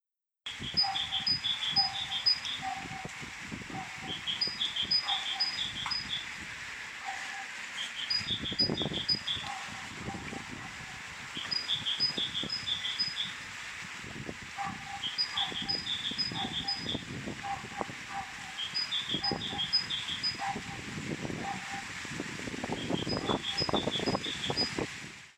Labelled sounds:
Great Tit (Parus major)
- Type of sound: song
- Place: Chania, Crete, Crete Region, Greece
- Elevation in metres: 20
- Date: 2020-05-04 12:51